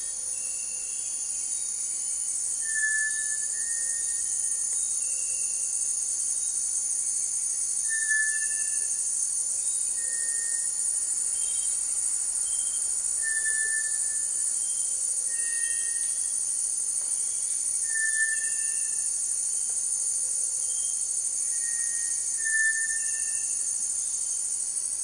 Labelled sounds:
Cinereous Tinamou (Crypturellus cinereus)
- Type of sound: song